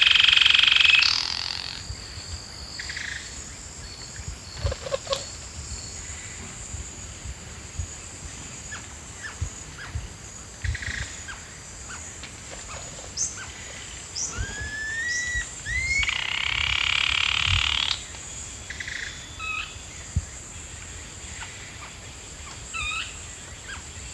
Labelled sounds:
Yellow-billed Jacamar (Galbula albirostris)